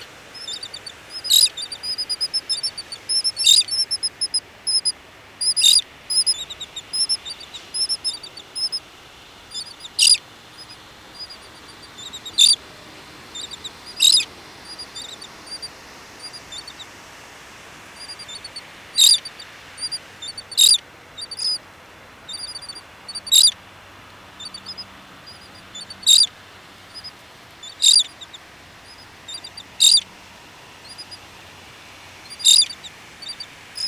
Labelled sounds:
Royal Tern (Thalasseus maximus)